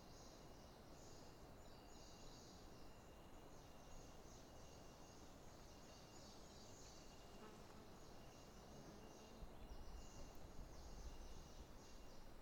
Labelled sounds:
Malachite Kingfisher (Corythornis cristatus)
- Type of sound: call